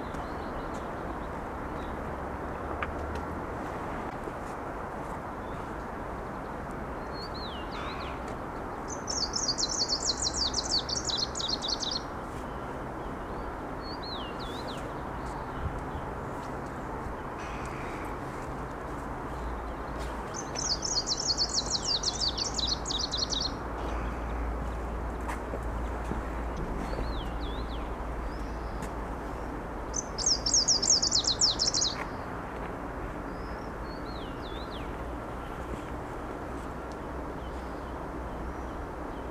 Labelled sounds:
Greenish Warbler (Phylloscopus trochiloides)
- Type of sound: song